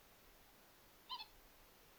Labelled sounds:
Common Moorhen (Gallinula chloropus)
- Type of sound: nocturnal flight call
- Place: Minnertsga, Waadhoeke, Friesland, Netherlands
- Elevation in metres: 0
- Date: 2021-05-17 01:30